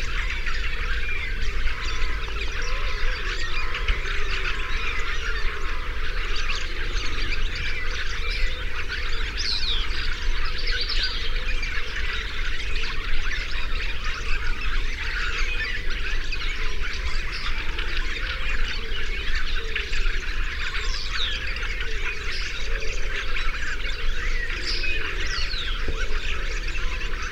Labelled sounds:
Fieldfare (Turdus pilaris)